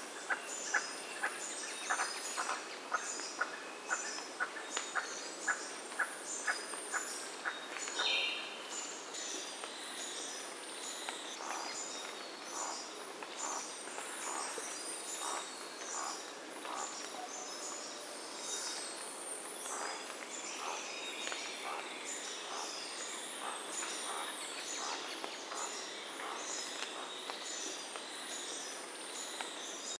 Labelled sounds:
White-throated Toucanet (Aulacorhynchus albivitta)
- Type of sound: call